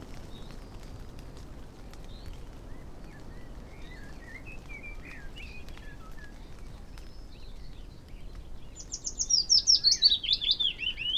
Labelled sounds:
Willow Warbler (Phylloscopus trochilus)
- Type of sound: song